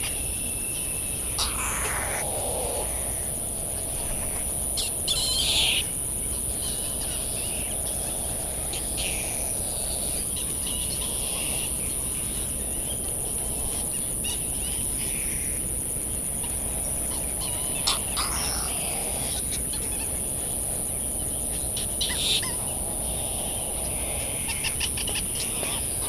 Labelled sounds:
Bonin Petrel (Pterodroma hypoleuca)